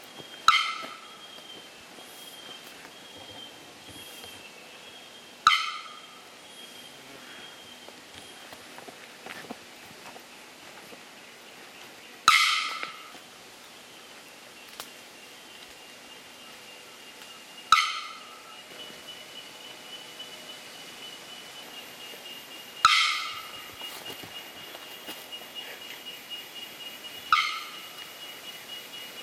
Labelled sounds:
Bearded Bellbird (Procnias averano)
- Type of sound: song
- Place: Porto Franco, Maranhão Ecopousada Brasil, Brazil
- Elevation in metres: 280
- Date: 2022-12-01 9:12